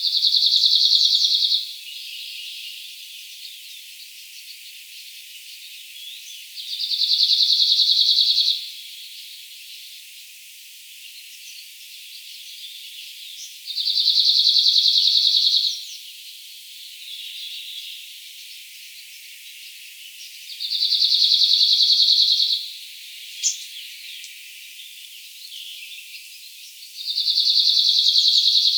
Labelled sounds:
Arctic Warbler (Phylloscopus borealis)
- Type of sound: song